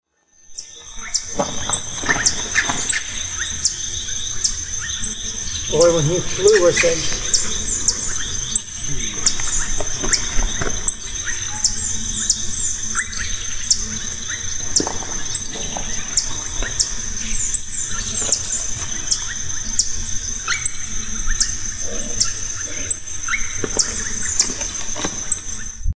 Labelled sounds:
Paradise Tanager (Tangara chilensis)
- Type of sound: call
- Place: Vereda San Antonio Mocoa, Putumayo, Colombia
- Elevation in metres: 1100
- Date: 2020-02-10 17:30